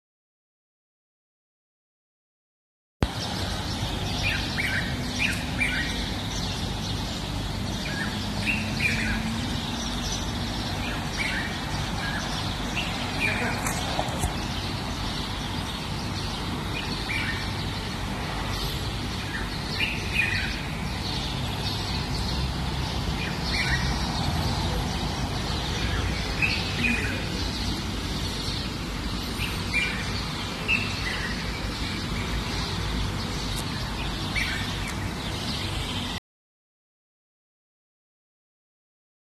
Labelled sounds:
White-spectacled Bulbul (Pycnonotus xanthopygos)
- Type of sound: song
- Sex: male
- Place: Yehuda HaNassi/Bialik (near Tiberias), Kinneret, North District, Israel
- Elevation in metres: -80
- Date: 2015-04-30 04:30